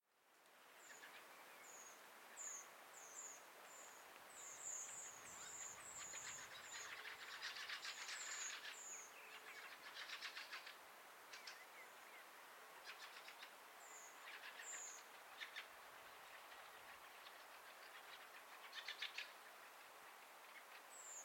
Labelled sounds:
Redwing (Turdus iliacus)
- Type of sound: flight call
- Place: Villablino (near Cabrillanes), León, Castilla y León, Spain
- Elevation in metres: 1300
- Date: 2022-11-27 11:00